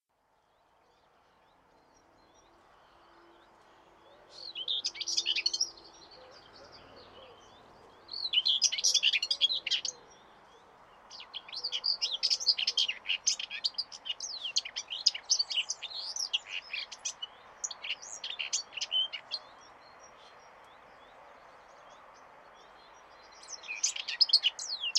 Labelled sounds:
Common Whitethroat (Curruca communis)
- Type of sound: song
- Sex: male
- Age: adult
- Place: Ludwigsburg (near Korntal-Münchingen), Stuttgart, Baden-Württemberg, Germany
- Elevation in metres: 320
- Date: 2023-06-08 08:30